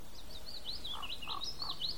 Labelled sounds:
Northern Raven (Corvus corax)
- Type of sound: flight call
- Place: Loch Achonachie, Highland Council, Scotland, United Kingdom
- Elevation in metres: 40
- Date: 2023-05-21 18:00